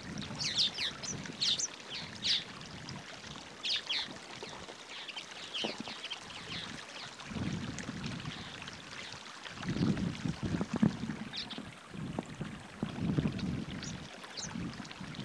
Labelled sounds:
South African Cliff Swallow (Petrochelidon spilodera)
- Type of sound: call